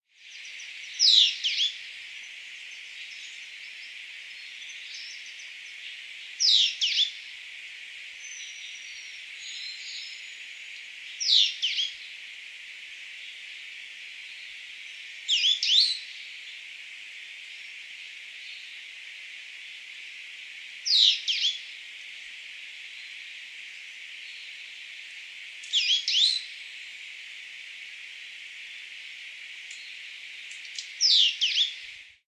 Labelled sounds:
Grey-eared Brushfinch (Atlapetes melanolaemus)
- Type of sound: song
- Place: Manu road high, Peru
- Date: 2009-07-20 07:30
- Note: ID certainty 80%. (Archiv. tape 541 side A track 139 seq. A)